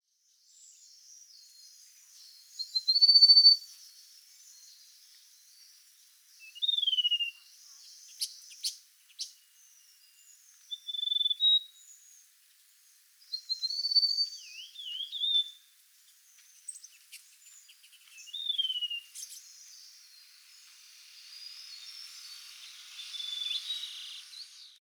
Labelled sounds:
Mountain Tailorbird (Phyllergates cucullatus)
- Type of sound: call, subsong
- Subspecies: coronatus
- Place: Doi Inthanon National Park, Summit, Thailand
- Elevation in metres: 2500
- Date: 2022-04-11 12:30